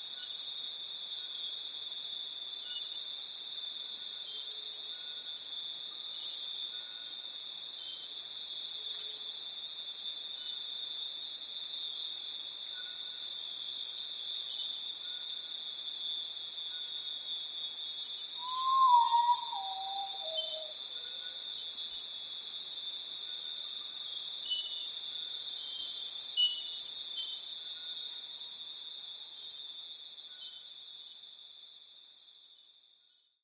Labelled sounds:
Common Potoo (Nyctibius griseus)
- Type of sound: song